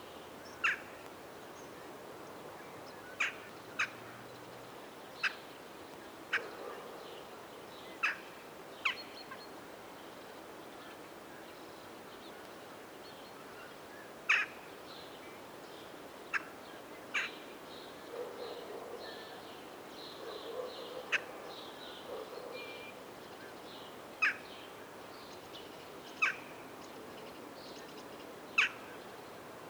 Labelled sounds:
Western Jackdaw (Coloeus monedula)
- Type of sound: call